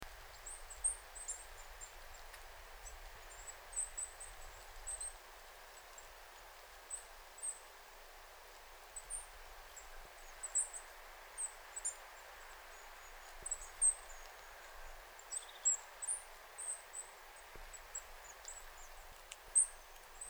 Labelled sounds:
Coal Tit (Periparus ater)
- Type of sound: call
- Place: Gmina Lipowiec Kościelny (near Mława), mławski, mazowieckie, Poland
- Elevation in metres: 170
- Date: 2017-01-31 11:30